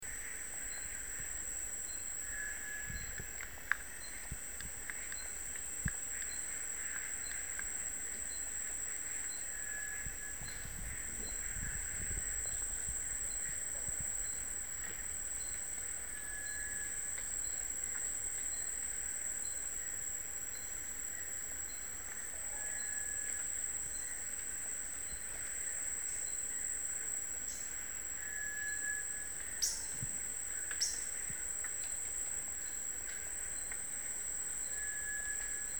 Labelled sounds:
Cinereous Tinamou (Crypturellus cinereus)
- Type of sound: call
- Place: PN Virua, Roraima, Brazil
- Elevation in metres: 60
- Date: 2022-01-08 14:57